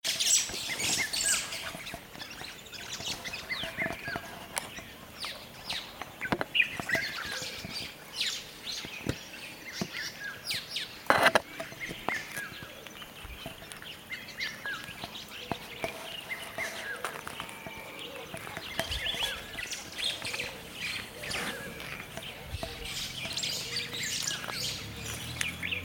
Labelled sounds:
African Paradise Flycatcher (Terpsiphone viridis)
- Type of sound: call
- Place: Lake Baringo, Kenya
- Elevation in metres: 970
- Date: 2023-04-09 16:00